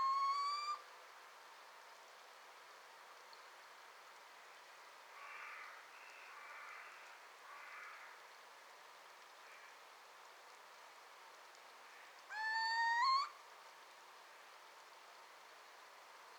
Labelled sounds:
Little Owl (Athene noctua)
- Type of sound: song